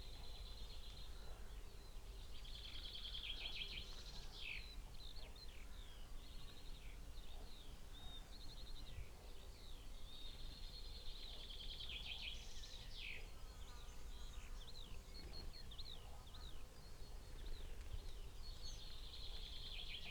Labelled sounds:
Willow Warbler (Phylloscopus trochilus)